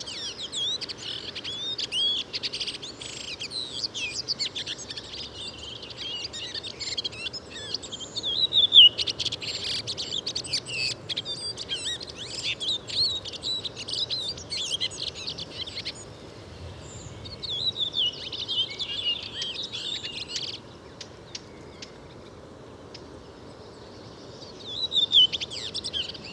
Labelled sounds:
Redwing (Turdus iliacus)
- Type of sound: song